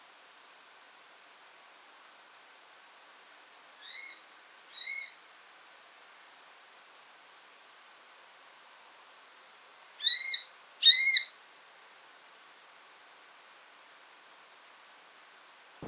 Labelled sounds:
Little Grebe (Tachybaptus ruficollis)
- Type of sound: flight call, nocturnal flight call
- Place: Arnhem, Arnhem, Gelderland, Netherlands
- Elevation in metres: 10
- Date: 2019-07-13 01:48